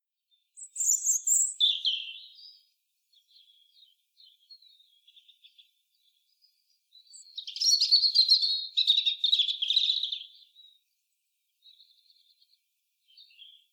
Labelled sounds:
European Robin (Erithacus rubecula)
- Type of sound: song
- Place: Essen-Werden, Ruhrgebiet, Nordrhein-Westfalen, Germany
- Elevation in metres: 90
- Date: 2016-05-25 22:06